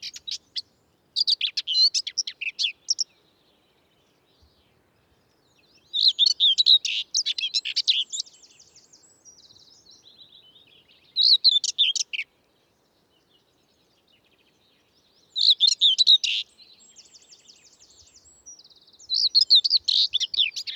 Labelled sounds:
Common Whitethroat (Curruca communis)
- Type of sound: song